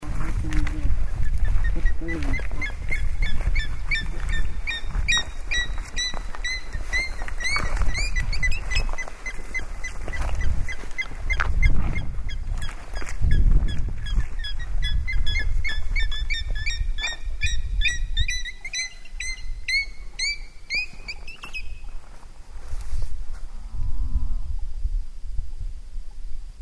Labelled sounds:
Buff-crested Bustard (Lophotis gindiana)
- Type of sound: call, display call
- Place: Yabello-mega road, Ethiopia
- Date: 2009-10-22